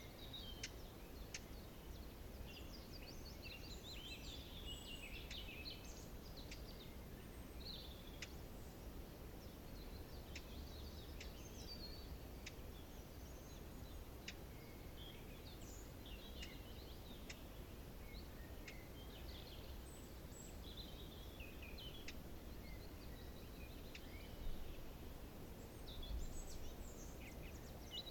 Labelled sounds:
Eurasian Blackcap (Sylvia atricapilla)
- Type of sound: song
- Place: Altmarkkreis Salzwedel (near Klötze), Sachsen-Anhalt, Germany
- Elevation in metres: 60
- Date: 2021-04-12 18:15